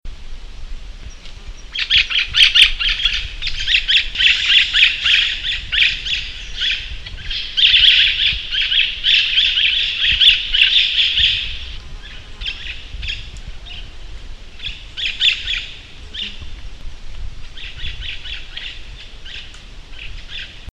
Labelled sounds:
Scaly-headed Parrot (Pionus maximiliani)
- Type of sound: call
- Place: Foz Rio Monte Alegre, Chapecó, Santa Catarina, Brazil
- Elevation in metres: 500
- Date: 2010-04-17